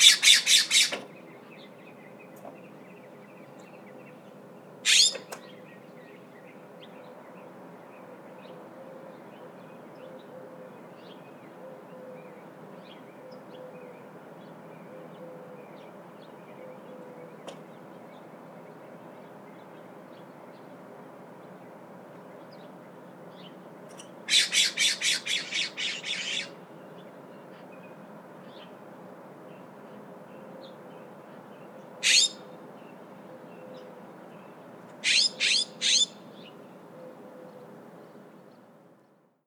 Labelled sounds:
California Scrub Jay (Aphelocoma californica)
- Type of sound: call